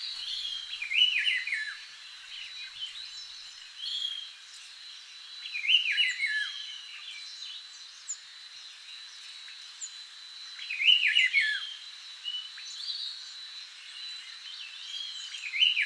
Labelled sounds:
Rufous-browed Peppershrike (Cyclarhis gujanensis)
- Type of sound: song
- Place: La Nueva Esperanza, San Juan Bautista Valle Nacional, Oaxaca, Mexico
- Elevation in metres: 550
- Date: 2024-04-13 16:12